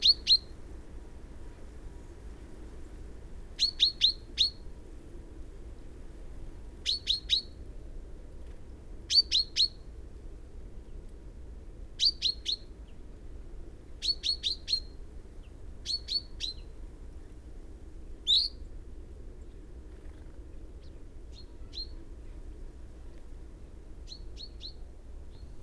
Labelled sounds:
Common Chaffinch (Fringilla coelebs)
- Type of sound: call
- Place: Ryedale District (near Weaverthorpe), North Yorkshire, England, United Kingdom
- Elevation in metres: 110
- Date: 2017-10-25 08:48